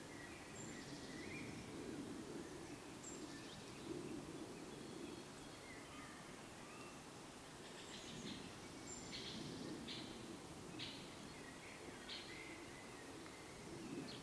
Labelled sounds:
Wood Warbler (Phylloscopus sibilatrix)
- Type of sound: song